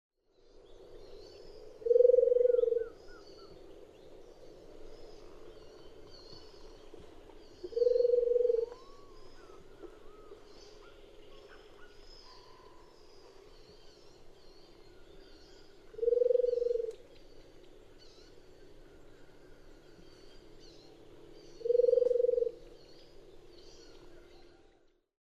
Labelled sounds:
Madagascar Hoopoe (Upupa marginata)
- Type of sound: song
- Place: Ankarafantsika NP, Mahajanga, Madagascar
- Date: 2012-10-11 06:00